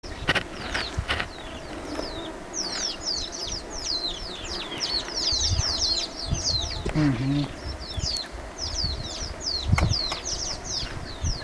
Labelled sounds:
Siberian House Martin (Delichon lagopodum)
- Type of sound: alarm call, flight call
- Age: adult
- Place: Momskiy Natsional'nyy Ulus, Sakha Republic, Russian Federation
- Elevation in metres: 360
- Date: 2021-07-09 09:00